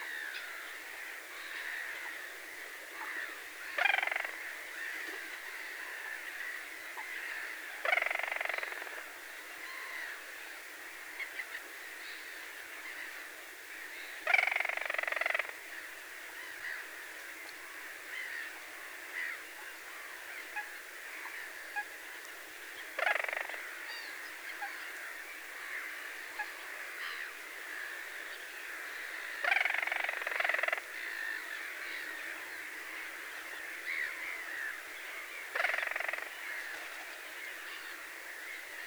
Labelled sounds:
Little Crake (Zapornia parva)
- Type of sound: song